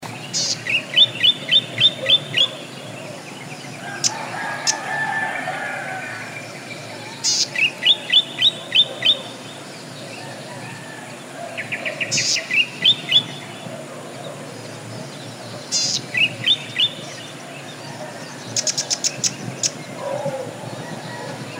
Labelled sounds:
Golden-headed Cisticola (Cisticola exilis)
- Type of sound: song
- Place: Villa Sawah Guesthouse, Penestanan, Ubud, Bali, Indonesia
- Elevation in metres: 200
- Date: 2016-03-09 16:10